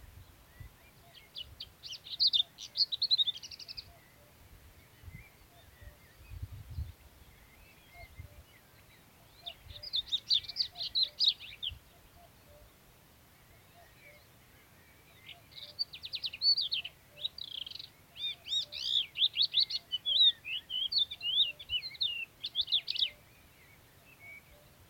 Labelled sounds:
Crested Lark (Galerida cristata)
- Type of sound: song